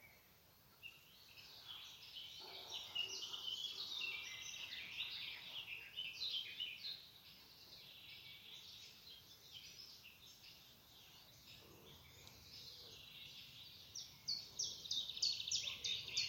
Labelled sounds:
Common Chiffchaff (Phylloscopus collybita)
- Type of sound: song